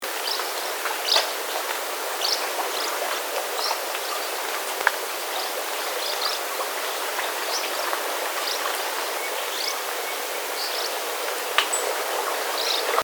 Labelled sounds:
Pale-footed Swallow (Orochelidon flavipes)
- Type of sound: call
- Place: Reserva Tapichalaca, Valladolid, Zamora-Chinchipe, Ecuador
- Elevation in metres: 2400
- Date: 2007-12-28 15:50